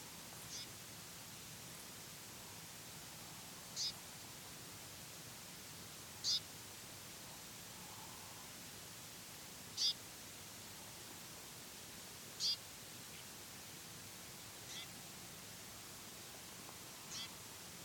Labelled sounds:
Trumpeter Finch (Bucanetes githagineus)
- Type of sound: flight call, nocturnal flight call
- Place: Province de Boulemane, Fès-Meknès, Morocco
- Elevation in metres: 950
- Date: 2020-05-13 04:10